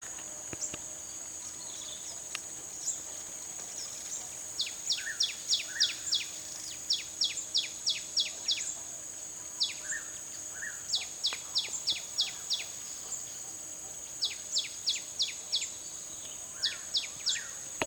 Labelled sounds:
Blue-winged Pitta (Pitta moluccensis)
- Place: Lorong Halus Wetlands, Singapore
- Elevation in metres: 0
- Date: 2022-06-01 08:30